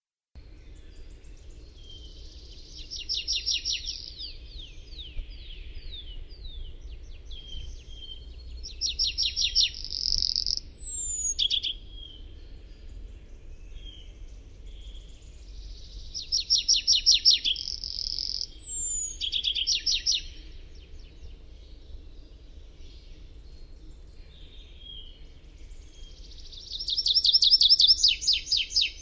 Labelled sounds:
Tree Pipit (Anthus trivialis)
- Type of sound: song
- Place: Lake Wigry, Poland
- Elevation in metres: 150
- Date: 2012-05-04 08:40
- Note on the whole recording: The bird is sitting in the canopy of pine tree